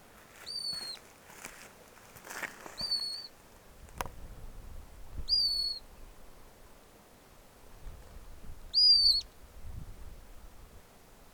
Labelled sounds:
Mouse-colored Thistletail (Asthenes griseomurina)
- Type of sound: call
- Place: Provincia de Huancabamba, Piura, Peru
- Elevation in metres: 3100
- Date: 2018-12-08 16:30